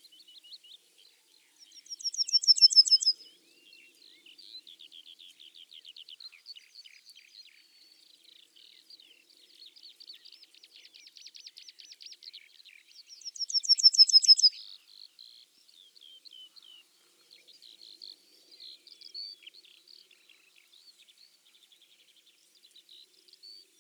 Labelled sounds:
Yellowhammer (Emberiza citrinella)
- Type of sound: song